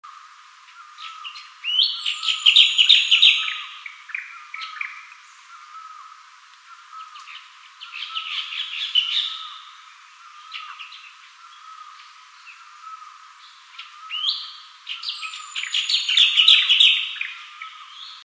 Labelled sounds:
Bronzed Drongo (Dicrurus aeneus)
- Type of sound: song
- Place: Tambon Nam Nao, Amphoe Nam Nao, Chang Wat Phetchabun, Thailand
- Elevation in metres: 850
- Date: 2017-01-11 11:30